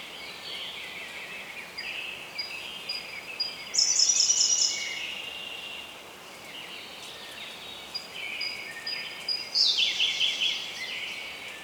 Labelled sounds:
Siberian Blue Robin (Larvivora cyane)